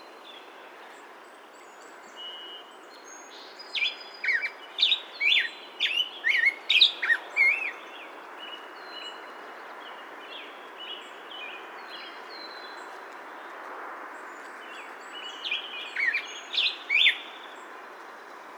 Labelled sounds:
Black-headed Grosbeak (Pheucticus melanocephalus)
- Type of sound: song